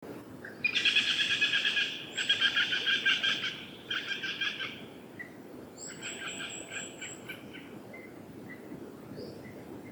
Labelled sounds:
Grey-headed Woodpecker (Picus canus)
- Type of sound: call
- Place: Augsburg, Siebentischwald, east of past Behringer Hof, Germany
- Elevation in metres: 500
- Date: 2017-08-15 08:30